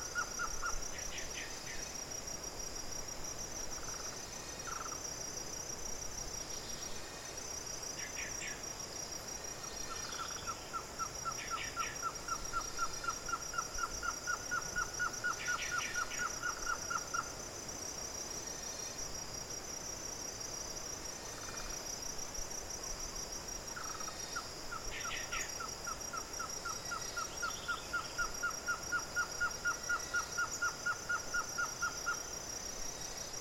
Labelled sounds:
Surucua Trogon (Trogon surrucura)